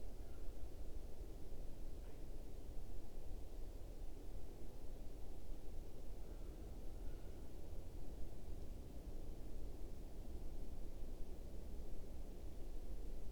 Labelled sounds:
Great Grey Owl (Strix nebulosa)
- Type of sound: song